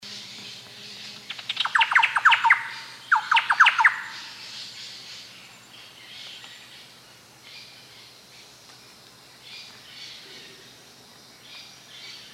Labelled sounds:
Thrush-like Wren (Campylorhynchus turdinus)
- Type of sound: duet, song
- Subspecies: turdinus
- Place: Brazil Reserva Natural da Vale - Linhares, Espirito Santo, Brazil
- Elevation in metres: 40
- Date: 2001-01-16 08:30